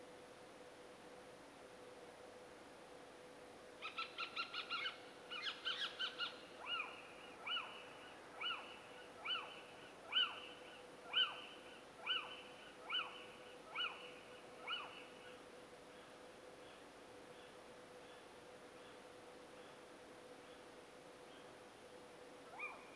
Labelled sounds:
Little Owl (Athene noctua)
- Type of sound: call
- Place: Wijk bij Duurstede, Utrecht, Netherlands
- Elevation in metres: 4
- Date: 2018-09-14 02:39
- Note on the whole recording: Nocturnal call, bird likely local, recording from backyard, Olympus LS12